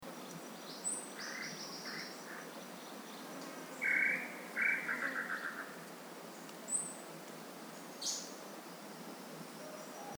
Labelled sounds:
Tataupa Tinamou (Crypturellus tataupa)
- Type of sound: song
- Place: Reserva Ecológica dos Petroleiros, Tinguá, Nova Iguaçu, RJ, Brazil
- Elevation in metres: 110
- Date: 2020-08-07 11:00